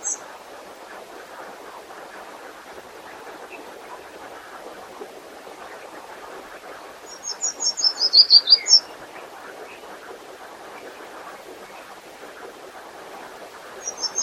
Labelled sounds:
Semicollared Flycatcher (Ficedula semitorquata)
- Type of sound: song